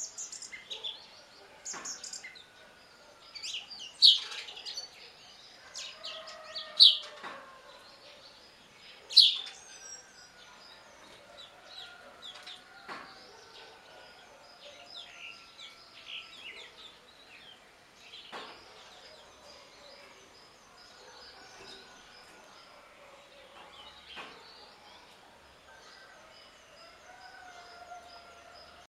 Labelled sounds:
Song Thrush (Turdus philomelos)
- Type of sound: song